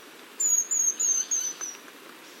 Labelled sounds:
Pin-tailed Manakin (Ilicura militaris)
- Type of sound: song
- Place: Boa Nova wet forest, Bahia, Brazil
- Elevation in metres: 800
- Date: 2017-03-16 08:30